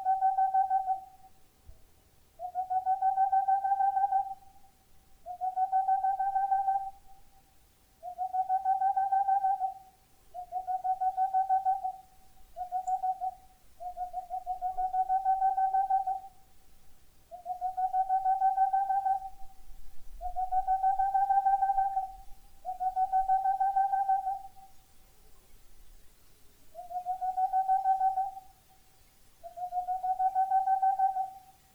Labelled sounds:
Boreal Owl (Aegolius funereus)
- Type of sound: song